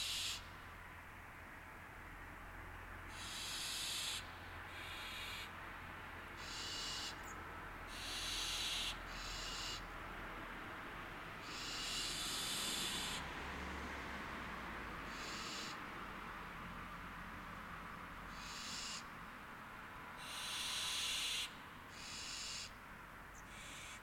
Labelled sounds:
Western Barn Owl (Tyto alba)